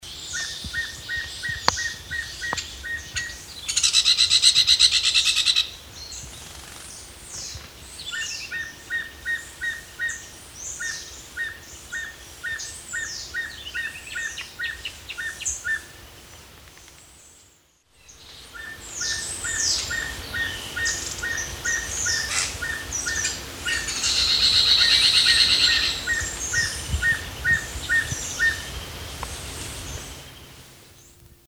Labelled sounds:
Smoky-brown Woodpecker (Leuconotopicus fumigatus)
- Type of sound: call
- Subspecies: fumigatus
- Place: Morona-Santiago: w-slope Cord. de Cutucú, Ecuador
- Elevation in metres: 1800
- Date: 2002-08-21 7:30